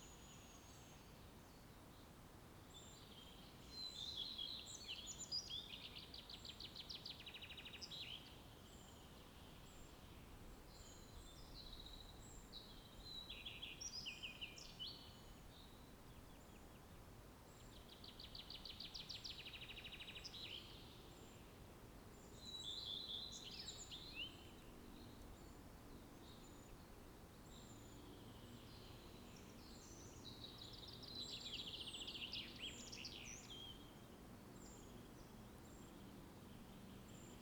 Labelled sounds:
Common Redstart (Phoenicurus phoenicurus)
- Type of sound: song